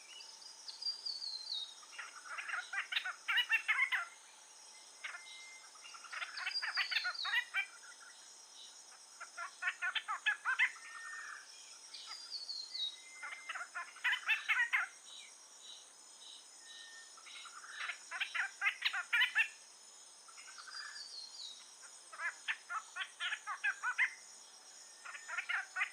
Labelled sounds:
Swamp Palm Bulbul (Thescelocichla leucopleura)
- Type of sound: song